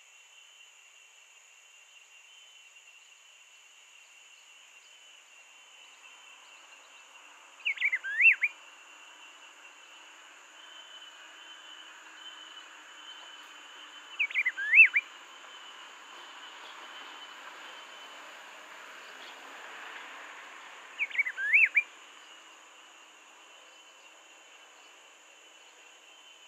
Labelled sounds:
Rufous-browed Peppershrike (Cyclarhis gujanensis)
- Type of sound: song